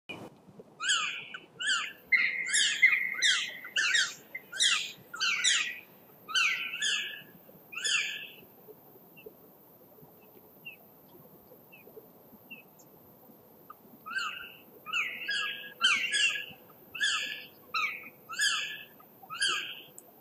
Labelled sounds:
Black Woodpecker (Dryocopus martius)
- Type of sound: call
- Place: Dahme-Spreewald (near Heidesee), Brandenburg, Germany
- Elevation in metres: 40
- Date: 2018-12-01 14:19